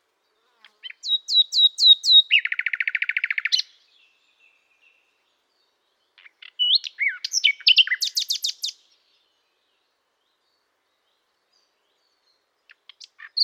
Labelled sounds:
Common Nightingale (Luscinia megarhynchos)
- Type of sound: song